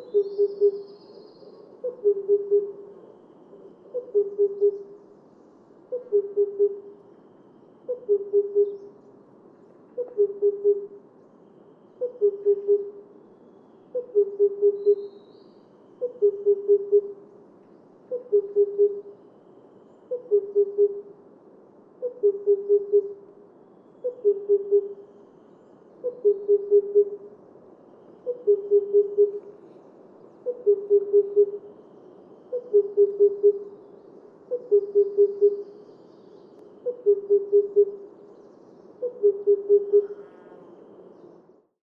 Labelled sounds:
Himalayan Cuckoo (Cuculus saturatus)
- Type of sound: song